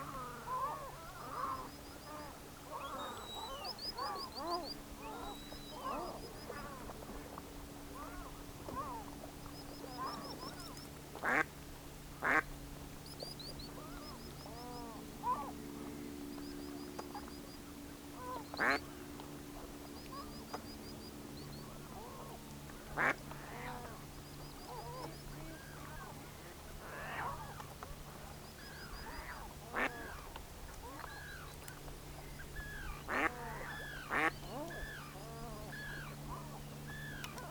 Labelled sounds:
Mallard (Anas platyrhynchos)
- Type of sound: call